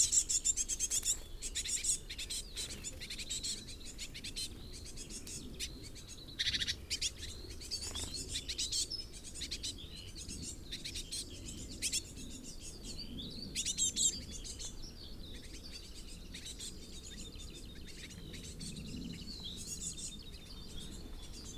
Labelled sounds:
Great Tit (Parus major)
- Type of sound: call